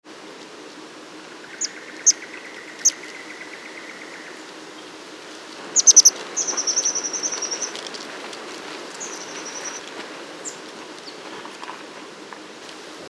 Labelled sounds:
Red-browed Treecreeper (Climacteris erythrops)
- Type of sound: Call
- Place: Lamington NP, Australia
- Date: 2011-12-28 10:29